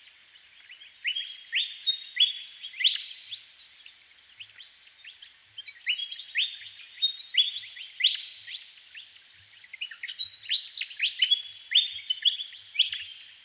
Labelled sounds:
Willie Wagtail (Rhipidura leucophrys)
- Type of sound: song